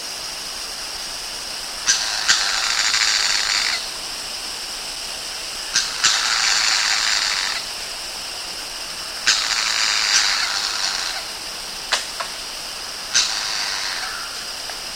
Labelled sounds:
Whitehead's Broadbill (Calyptomena whiteheadi)
- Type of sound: song